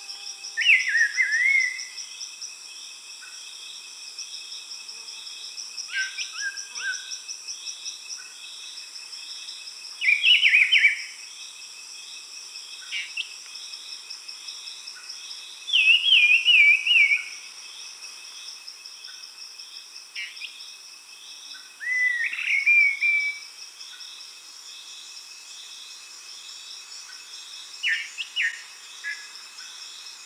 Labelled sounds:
Lawrence's Thrush (Turdus lawrencii)
- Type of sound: song